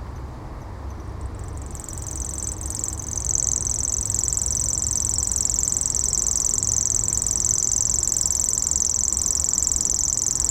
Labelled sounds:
Common Grasshopper Warbler (Locustella naevia)
- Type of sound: song